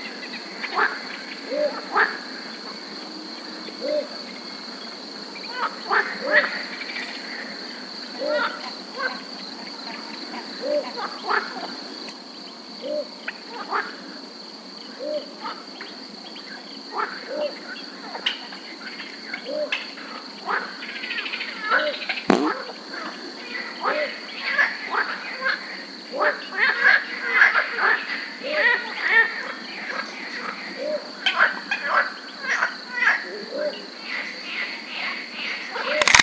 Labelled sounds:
Little Bittern (Ixobrychus minutus)
- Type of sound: song